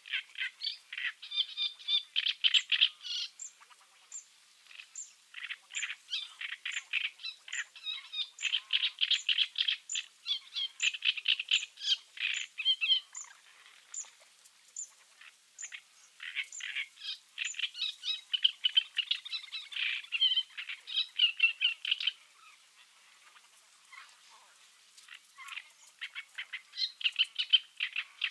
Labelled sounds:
Great Reed Warbler (Acrocephalus arundinaceus)
- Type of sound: song